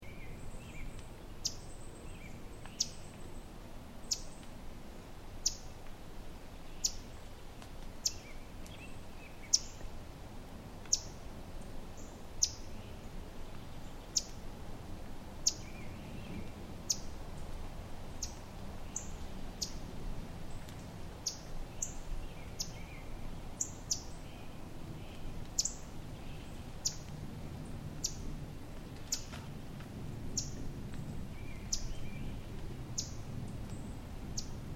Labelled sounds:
Worm-eating Warbler (Helmitheros vermivorum)
- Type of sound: call
- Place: Mansfield Hollow State Park, Mansfield, Tolland County, Connecticut, United States
- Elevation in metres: 90
- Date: 2014-06-15 20:00
- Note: Pair calling near ground nest, and bringing food to young nestlings